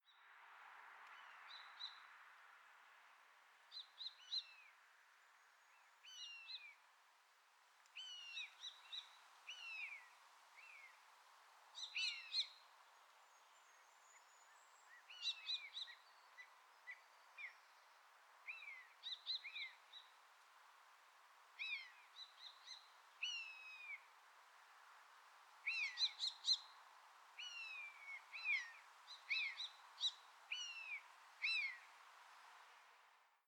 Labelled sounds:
Common Kestrel (Falco tinnunculus)
- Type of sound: alarm call
- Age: adult
- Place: Ireland, Cork, County Cork
- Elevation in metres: 20
- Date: 2020-06-15 18:49
- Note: Alarm calls from a Common Kestrel in response to three Common Buzzards flying over its territory. High pass filter applied below 1.5kHz, also noise reduction applied